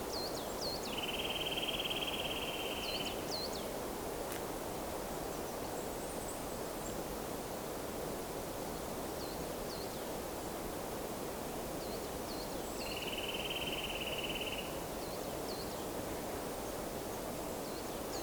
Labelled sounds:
Eurasian Nuthatch (Sitta europaea)
- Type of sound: song